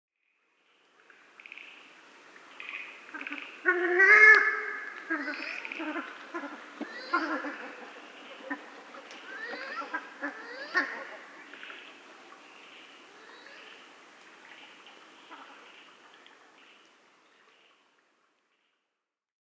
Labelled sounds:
Maned Duck (Chenonetta jubata)
- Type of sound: call
- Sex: female, male
- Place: Dunn's Swamp, Wollemi National Park, New South Wales, Australia
- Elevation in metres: 650
- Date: 2020-06-30 05:00